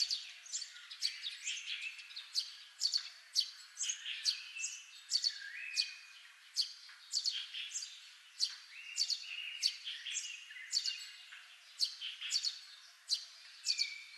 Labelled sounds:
Eurasian Tree Sparrow (Passer montanus)